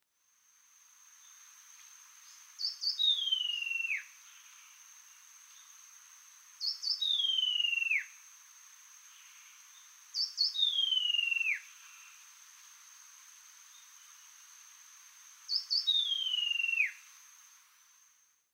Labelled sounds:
White-breasted Wood Wren (Henicorhina leucosticta)
- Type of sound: song
- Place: El Valle, Cocle Province, Panama
- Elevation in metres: 800
- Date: 2008-03-05 14:30
- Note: Filtered